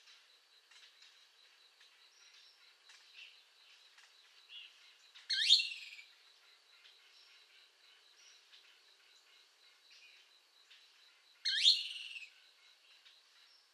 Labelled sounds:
Thick-billed Kingbird (Tyrannus crassirostris)
- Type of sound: call